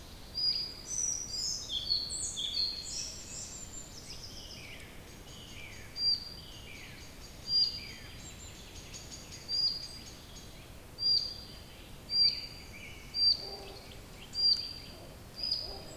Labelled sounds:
Collared Flycatcher (Ficedula albicollis)
- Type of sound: song